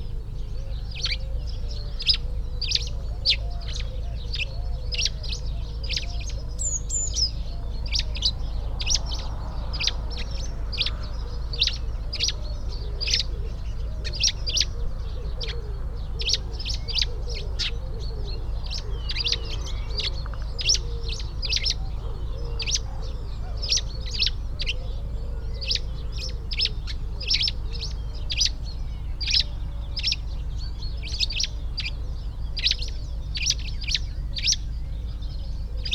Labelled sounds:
Eurasian Tree Sparrow (Passer montanus)